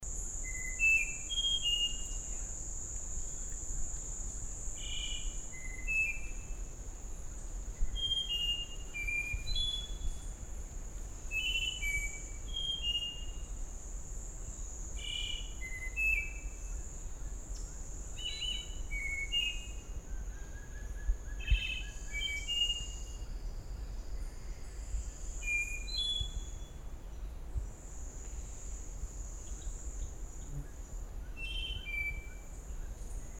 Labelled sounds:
Speckled Nightingale-Thrush (Catharus maculatus)
- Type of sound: song
- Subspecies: maculatus
- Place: Nuevo Mundo, Resguardo Indígena Jardín de la Sierra, Orito, Putumayo, Colombia
- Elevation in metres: 1100
- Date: 2016-05-23 10:30